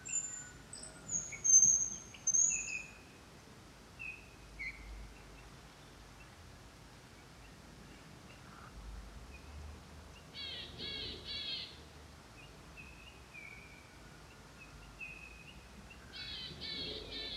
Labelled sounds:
Hazel Grouse (Tetrastes bonasia)
- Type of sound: song